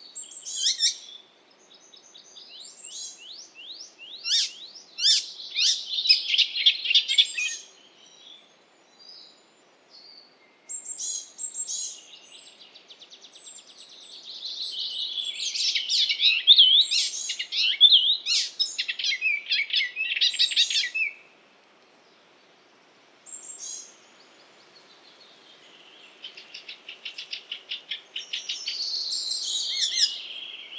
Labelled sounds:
Icterine Warbler (Hippolais icterina)
- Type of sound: song